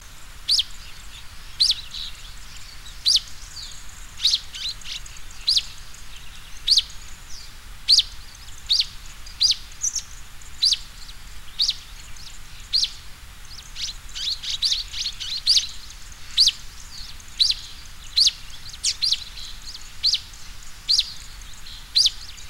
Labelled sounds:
Black-throated Saltator (Saltatricula atricollis)
- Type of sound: call
- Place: Serra da Canastra, Minas Gerais, Brazil
- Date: 2004-08-02 07:00
- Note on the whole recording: ID certainty 100%. (Archiv. tape 329 side A track 21 seq. A)